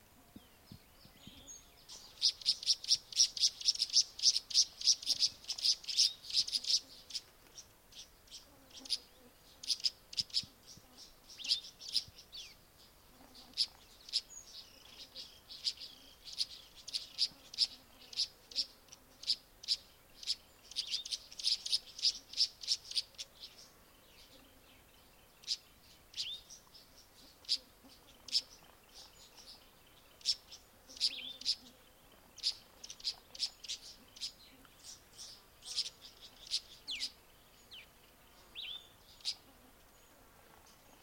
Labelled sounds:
Speckled Mousebird (Colius striatus)
- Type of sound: call, song
- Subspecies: striatus
- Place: Laingsburg, Central Karoo DC, Western Cape, South Africa
- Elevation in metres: 420
- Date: 2014-09-23 10:00
- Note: Family party in riverine scrub